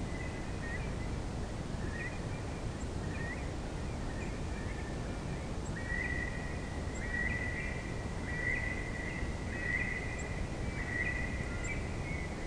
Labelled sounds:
Northern Bobwhite (Colinus virginianus)
- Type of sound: call